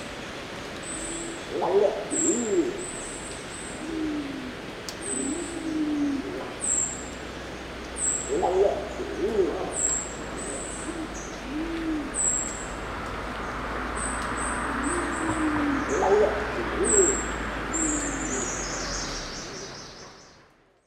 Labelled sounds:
Wompoo Fruit Dove (Ptilinopus magnificus)
- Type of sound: call